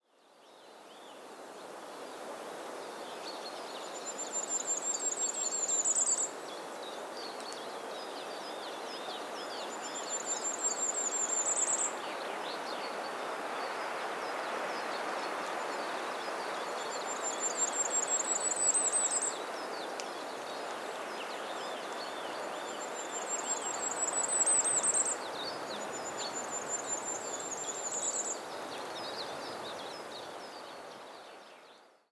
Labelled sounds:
Common Firecrest (Regulus ignicapilla)
- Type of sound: song
- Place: Gmina Wyry (near Wyry), Powiat mikołowski, Śląskie, Poland
- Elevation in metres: 260
- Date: 2021-04-10 10:00
- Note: Pine forest, ME 66, Tascam DR - 100 MK III. Windy